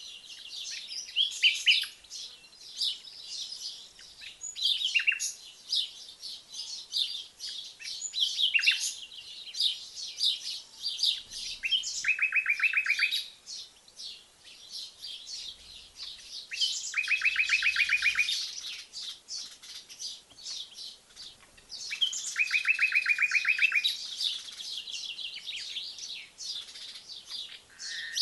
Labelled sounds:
House Sparrow (Passer domesticus)